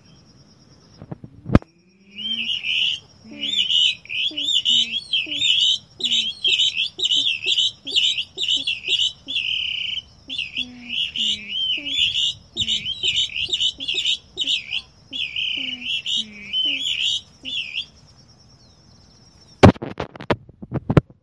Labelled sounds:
Plumbeous Rail (Pardirallus sanguinolentus)
- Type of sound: song